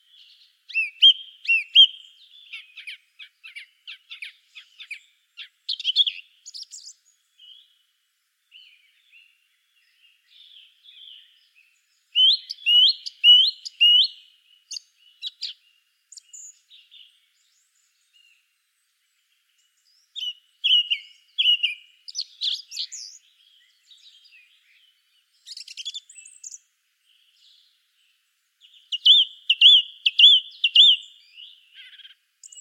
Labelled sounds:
Song Thrush (Turdus philomelos)
- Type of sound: song